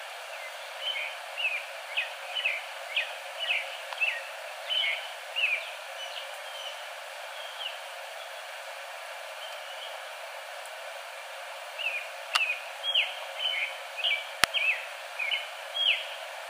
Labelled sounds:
American Robin (Turdus migratorius)
- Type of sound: song
- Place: Dover, Kent County, Delaware, United States
- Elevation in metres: 10
- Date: 2016-06-20 11:00